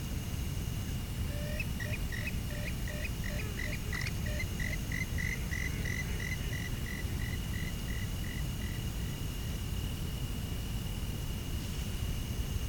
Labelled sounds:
Western Swamphen (Porphyrio porphyrio)
- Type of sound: call, nocturnal flight call
- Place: Encanyissada, Montsià (near Amposta), Tarragona, Catalunya, Spain
- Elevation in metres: 0
- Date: 2021-09-21 04:49